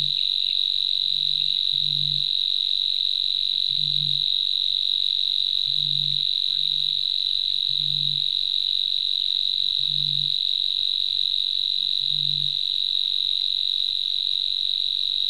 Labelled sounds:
Savi's Warbler (Locustella luscinioides)
- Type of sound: song